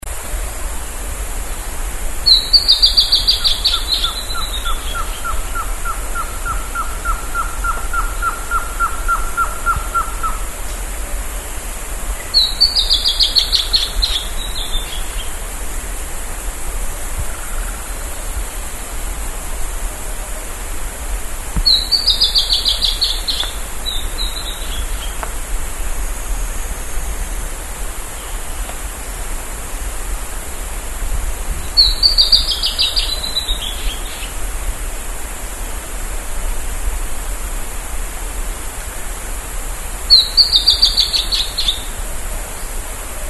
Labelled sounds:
Bertoni's Antbird (Drymophila rubricollis)
- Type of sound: female song, song
- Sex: male
- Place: Itatiaia National Park - Agulhas Negras road, Brazil
- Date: 1998-12-07 11:05